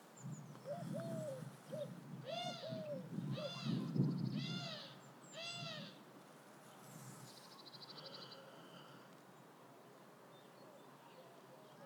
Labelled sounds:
Eurasian Collared Dove (Streptopelia decaocto)
- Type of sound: call, flight call
- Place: Bobingen / Schwettinger -in Bayern, Germany
- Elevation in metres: 516
- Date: 2022-02-04